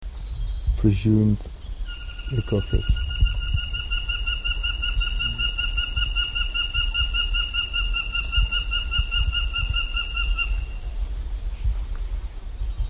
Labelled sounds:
Narino Tapaculo (Scytalopus vicinior)
- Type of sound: song
- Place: Mindo, Pichincha, Ecuador
- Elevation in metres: 1500
- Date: 2006-09-23 10:00